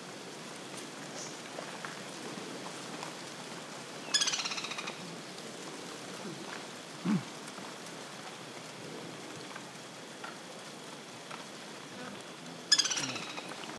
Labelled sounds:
White-naped Woodpecker (Chrysocolaptes festivus)
- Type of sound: call